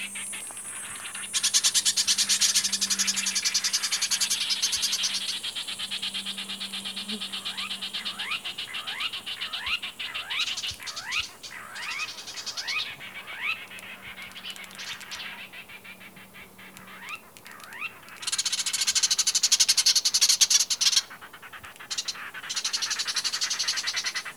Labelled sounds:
Boucard's Wren (Campylorhynchus jocosus)